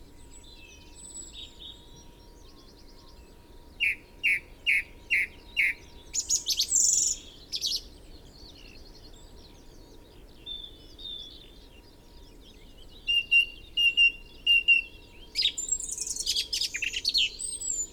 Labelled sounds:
Song Thrush (Turdus philomelos)
- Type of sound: song